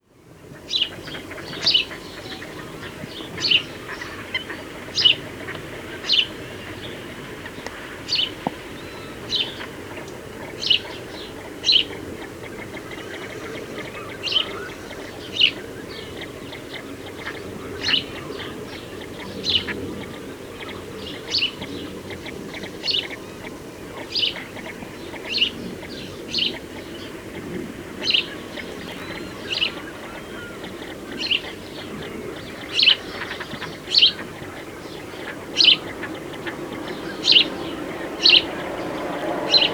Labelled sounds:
House Sparrow (Passer domesticus)
- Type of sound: call, flight call
- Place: Moëze, Charente-Maritime, Nouvelle-Aquitaine, France
- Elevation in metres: 0
- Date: 2018-02-04 08:30
- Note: The Shovelers are flying in the background. The loudest calls are Passer domesticus